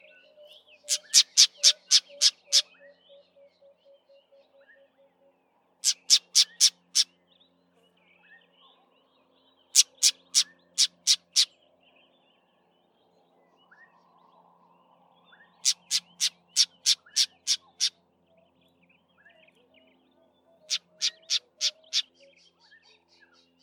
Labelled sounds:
Black-backed Puffback (Dryoscopus cubla)
- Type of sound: call
- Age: adult
- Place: Makana Local Municipality (near Fort Brown), Western District, Eastern Cape, South Africa
- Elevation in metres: 550
- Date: 2021-05-01 07:00
- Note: Bird calling from a bush whilst foraging in the early morning in autumn